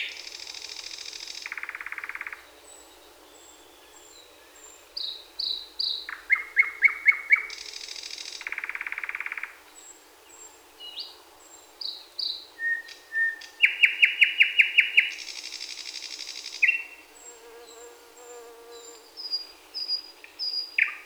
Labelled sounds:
Thrush Nightingale (Luscinia luscinia)
- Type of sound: song